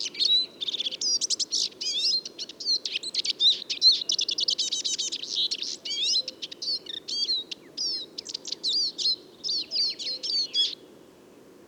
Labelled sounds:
Eurasian Siskin (Spinus spinus)
- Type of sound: song